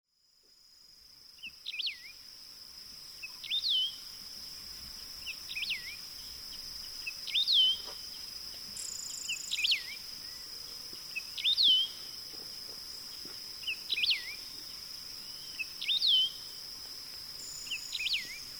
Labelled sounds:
Wedge-tailed Grass Finch (Emberizoides herbicola)
- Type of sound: call, song
- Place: Lagoa de Juturnaíba, Silva Jardim, Rio de Janeiro, Brazil
- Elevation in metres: 20
- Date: 2020-09-06 07:32